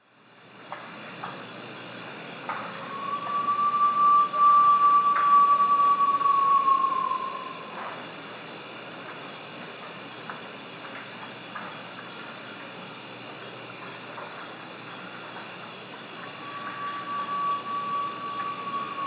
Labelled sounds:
Philippine Megapode (Megapodius cumingii)
- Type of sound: song
- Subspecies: gilbertii
- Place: Sulawesi: Tangkoko lowlands, Indonesia
- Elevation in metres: 30
- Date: 2018-05-05 23:00